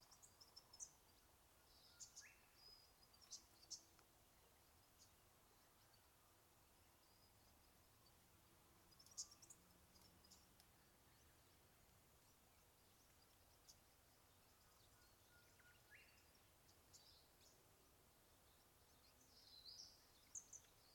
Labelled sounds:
Grey Shrikethrush (Colluricincla harmonica)
- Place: Victoria Dam (near Canning Mills), Western Australia, Australia
- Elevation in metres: 170
- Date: 2021-05-08 08:00
- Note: High-pass filter run in Audacity to remove background noise. One bird calling from a short distance away, not seen although recordist is confident of ID having recorded this species numerous times previously. Weather cold (13 degrees Celsius) with no cloud cover